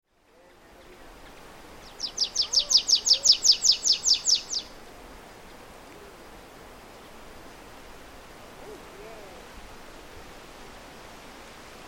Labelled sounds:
Tree Pipit (Anthus trivialis)
- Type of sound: song
- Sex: male
- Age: adult
- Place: Capela do Pico Sacro, Boqueixón, A Coruña, Galicia, Spain
- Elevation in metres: 500
- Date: 2021-06-06 17:30
- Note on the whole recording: Trills of a male perched high in a cork oak. HPF 200 MHz